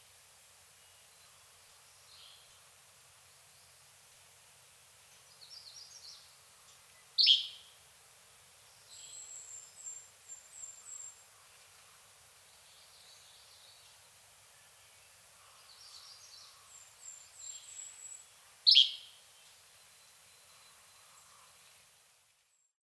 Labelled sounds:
Yellow-bellied Flycatcher (Empidonax flaviventris)
- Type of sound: call